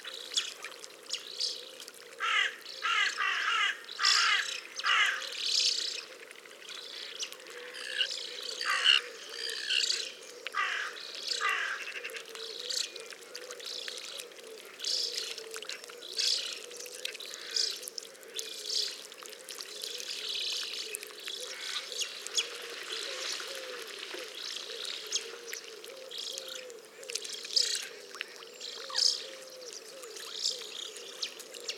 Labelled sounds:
Eurasian Spoonbill (Platalea leucorodia)
- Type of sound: call